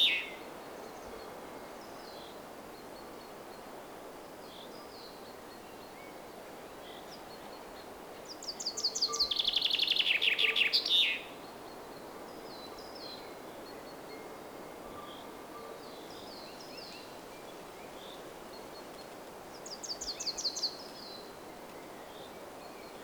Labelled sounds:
Common Chaffinch (Fringilla coelebs)
- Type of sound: song